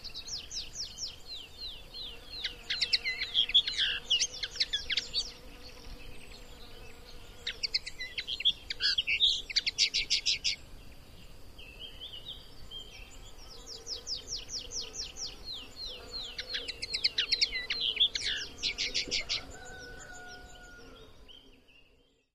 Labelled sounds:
Common Linnet (Linaria cannabina)
- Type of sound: song